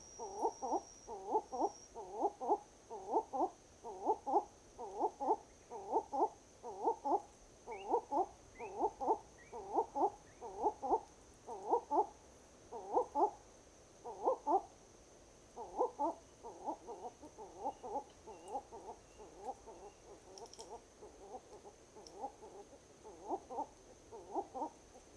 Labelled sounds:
Barking Owl (Ninox connivens)
- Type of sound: call